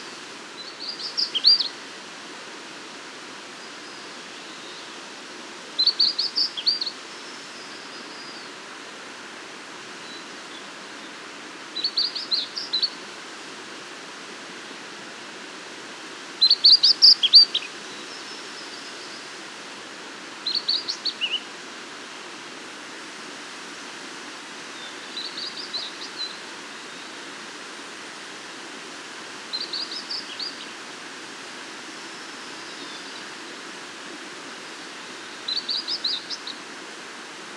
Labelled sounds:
Collared Bush Robin (Tarsiger johnstoniae)
- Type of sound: song
- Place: Guanwu, Taiwan
- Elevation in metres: 2300
- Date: 2020-06-11 06:00